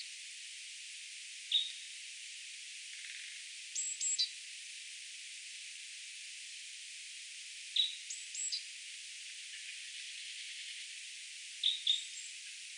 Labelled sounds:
Red Crossbill (Loxia curvirostra)
- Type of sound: call